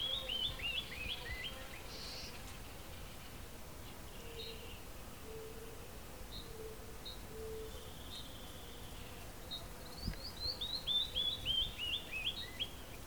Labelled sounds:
Canyon Wren (Catherpes mexicanus)
- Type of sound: song